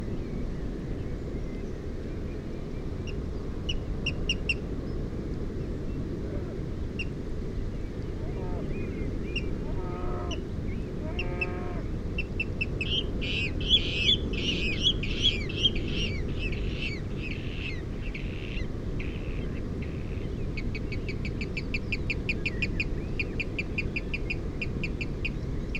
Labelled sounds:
Water Rail (Rallus aquaticus)
- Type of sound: call, song
- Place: Ireland (near Tacumshane), Wexford, County Wexford, Ireland
- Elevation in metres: 10
- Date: 2021-06-11 22:00